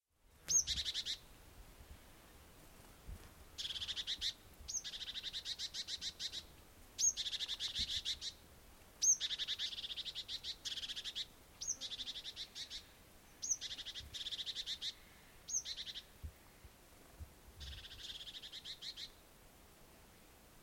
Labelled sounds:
Azure Tit (Cyanistes cyanus)
- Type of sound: call
- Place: Balkhash District, Almaty Province, Kazakhstan
- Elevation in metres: 360
- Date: 2017-07-02 06:00
- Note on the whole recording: Several birds in small flock forgaing through low scrubby bushes on edge of forest. Two cuts taken a few minutes apart; same flock